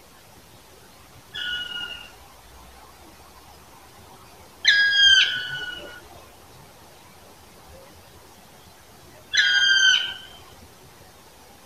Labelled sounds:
Black Woodpecker (Dryocopus martius)